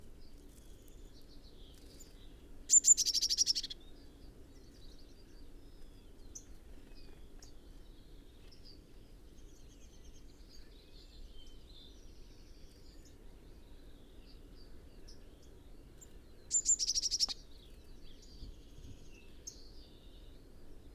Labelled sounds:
Eurasian Blue Tit (Cyanistes caeruleus)
- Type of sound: call
- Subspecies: obscurus
- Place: Ryedale District, (near Weaverthorpe), North Yorkshire, England, United Kingdom
- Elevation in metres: 110
- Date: 2020-05-19 07:46